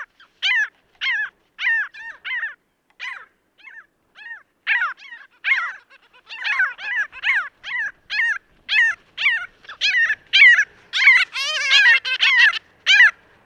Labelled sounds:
Parasitic Jaeger (Stercorarius parasiticus)
- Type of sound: call